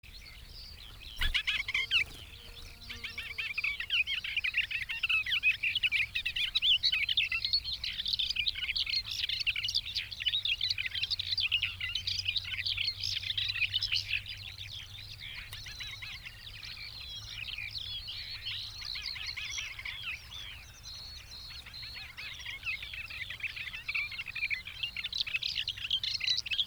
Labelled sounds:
Booted Warbler (Iduna caligata)
- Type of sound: song
- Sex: male
- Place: Dombarovsky District, Orenburgskaya oblast, Russian Federation
- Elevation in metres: 280
- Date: 2014-05-18 05:30